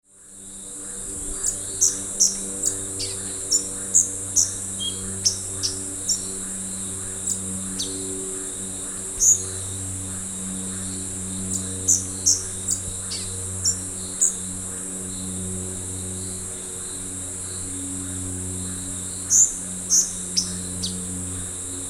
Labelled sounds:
Scaly-breasted Hummingbird (Phaeochroa cuvierii)
- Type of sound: song
- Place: Quepos, Puntarenas, Costa Rica
- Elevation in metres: 0
- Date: 2015-02-11 03:00